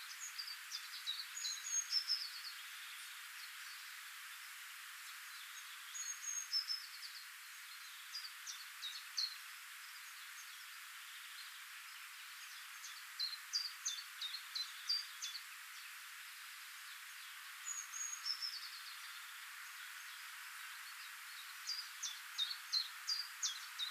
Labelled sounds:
Eurasian Blue Tit (Cyanistes caeruleus)
- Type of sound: call